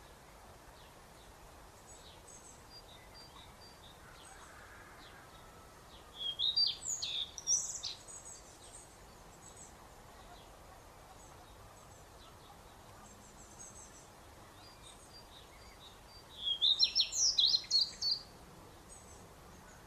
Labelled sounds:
Common Redstart (Phoenicurus phoenicurus)
- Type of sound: song